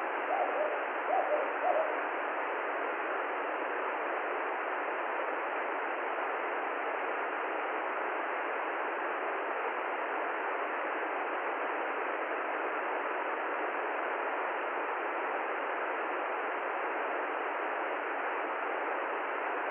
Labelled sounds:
African Wood Owl (Strix woodfordii)
- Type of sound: call